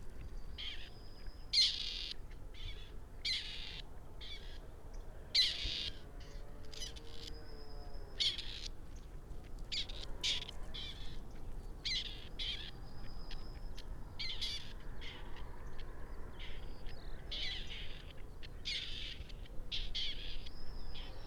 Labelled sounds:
Grey Partridge (Perdix perdix)